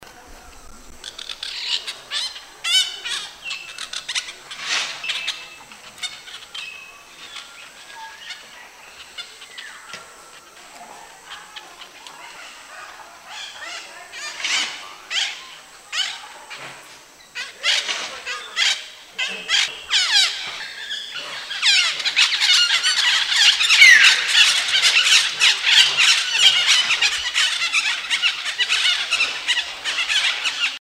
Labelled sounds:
Red-breasted Parakeet (Psittacula alexandri)
- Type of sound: call
- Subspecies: fasciata
- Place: Nameri Eco Camp, Potasali, Assam, India
- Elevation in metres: 100
- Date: 2012-11-26 15:30
- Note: Several birds in the trees surrounding the camp